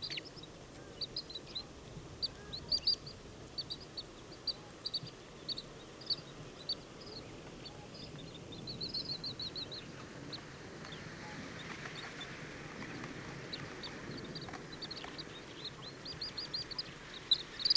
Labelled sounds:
Little Stint (Calidris minuta)
- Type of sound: flight call